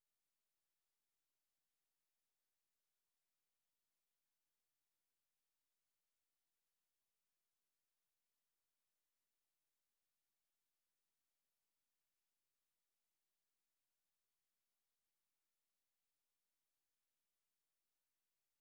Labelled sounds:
Perija Metaltail (Metallura iracunda)
- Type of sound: call, song
- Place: Cesar. Manaure, Serranía de Perijá, Páramo de Sabana Rubia, Colombia
- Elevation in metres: 2200
- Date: 2024-02-18 07:00